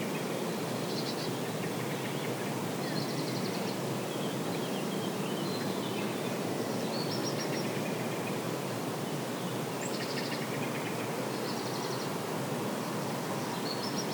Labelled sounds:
Common Blackbird (Turdus merula)
- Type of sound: alarm call
- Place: Bobingen / Schwettinger -in Bayern, Germany
- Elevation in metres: 516
- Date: 2022-06-12